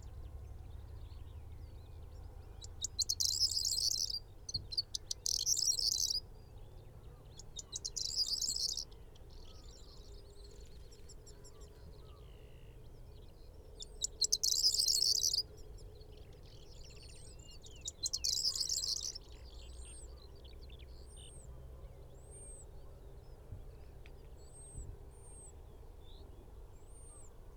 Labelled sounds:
Corn Bunting (Emberiza calandra)
- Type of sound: song